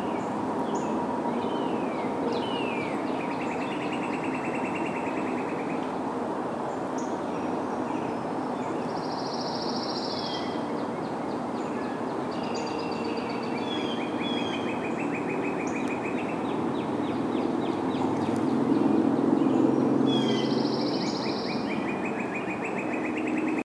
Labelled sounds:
Pine Warbler (Setophaga pinus)
- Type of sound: song